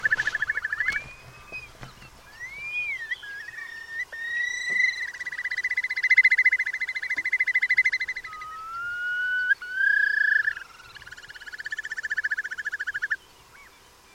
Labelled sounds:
Eurasian Whimbrel (Numenius phaeopus)
- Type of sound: call
- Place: Brensholmen, Tromsø, Norway
- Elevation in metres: 10
- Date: 2014-05-10 08:30
- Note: Breeding birds